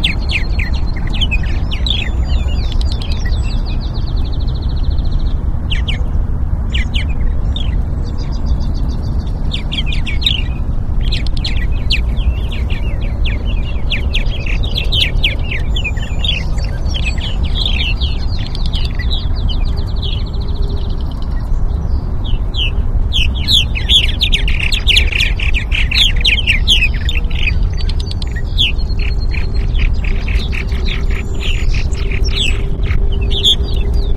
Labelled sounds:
Purple Martin (Progne subis)